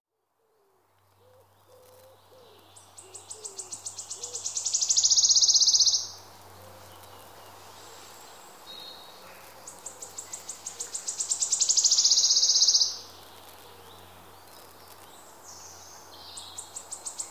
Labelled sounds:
Wood Warbler (Phylloscopus sibilatrix)
- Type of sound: song
- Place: Forest Heath District (near Brandon), Suffolk, England, United Kingdom
- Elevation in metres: 10
- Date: 2017-06-02 08:00